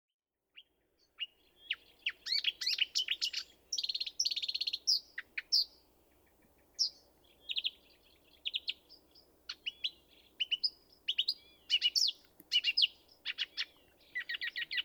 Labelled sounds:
Marsh Warbler (Acrocephalus palustris)
- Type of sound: song
- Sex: male
- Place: Fet, Akershus, Norway
- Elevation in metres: 150
- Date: 2014-06-25 01:55
- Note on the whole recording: Same bird as XC183731, XC183727, XC183661, all recordings in tribute to Alicia